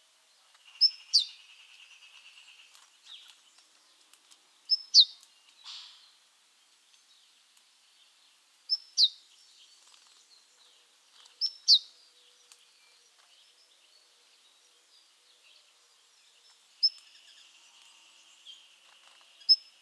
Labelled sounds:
Great Tit (Parus major)